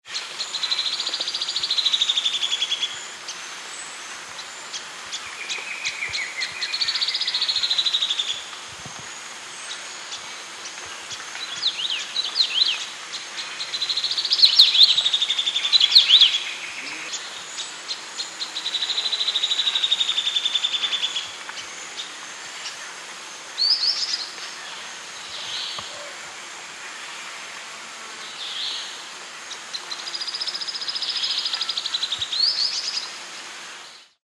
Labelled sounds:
Guianan Woodcreeper (Lepidocolaptes albolineatus)
- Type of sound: song
- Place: Upper escalera, Bolivar, Venezuela
- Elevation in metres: 1300
- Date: 2002-07-25 09:30